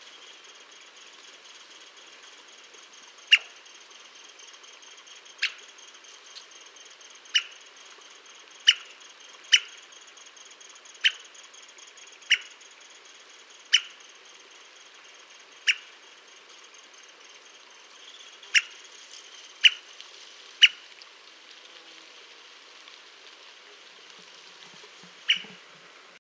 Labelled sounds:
American Three-toed Woodpecker (Picoides dorsalis)
- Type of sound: call